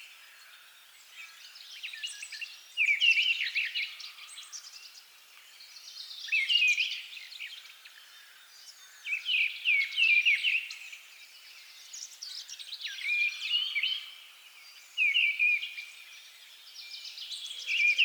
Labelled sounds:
Mistle Thrush (Turdus viscivorus)
- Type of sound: song